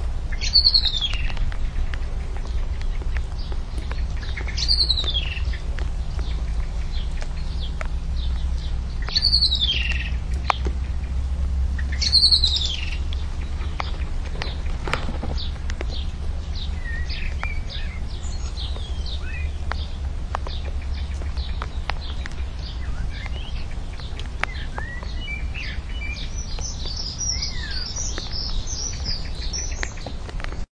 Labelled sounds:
Common Blackbird (Turdus merula)
- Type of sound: song